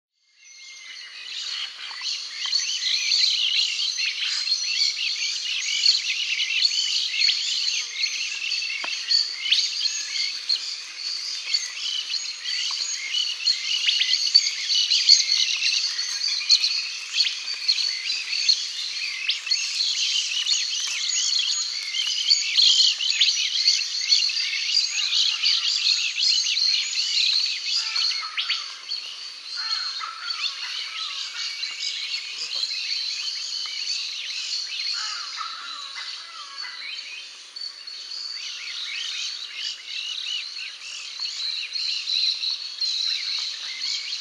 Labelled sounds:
Rufous Babbler (Argya subrufa)
- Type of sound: call
- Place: Idamalayer Dam Road, Idukki County, Kerala, India
- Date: 2017-04-10 8:00